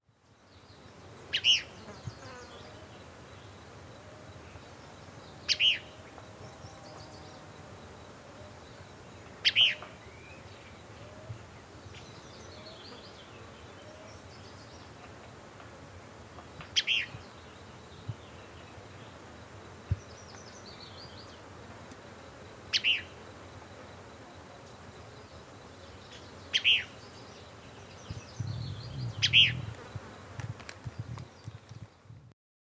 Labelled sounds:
Cassin's Kingbird (Tyrannus vociferans)
- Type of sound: call
- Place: Empire Gulch, Las Cienegas NCA, Pima County, Arizona, United States
- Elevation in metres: 1400
- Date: 2021-05-12 08:37